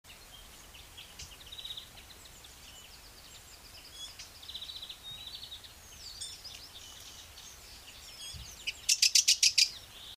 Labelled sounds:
Sardinian Warbler (Curruca melanocephala)
- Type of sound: call
- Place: arroyo algarbe, hinojos, huelva, andalucía, Spain
- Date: 2016-01-14